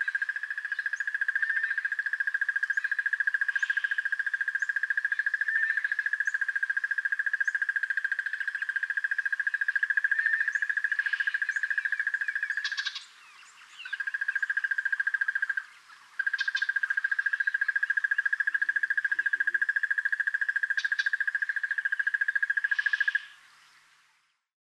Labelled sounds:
Crested Barbet (Trachyphonus vaillantii)
- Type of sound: song